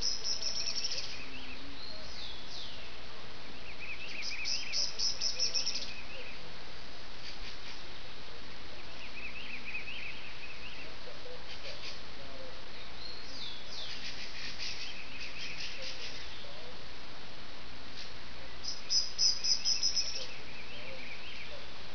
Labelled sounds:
Pallid Spinetail (Cranioleuca pallida)
- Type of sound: song